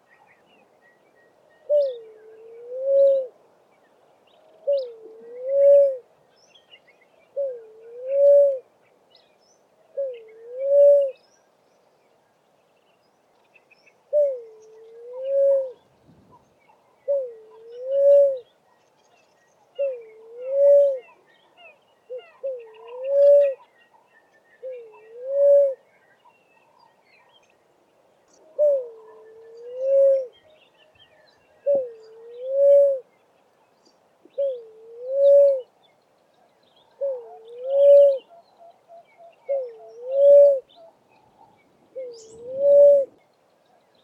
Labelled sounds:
Namaqua Dove (Oena capensis)
- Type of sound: call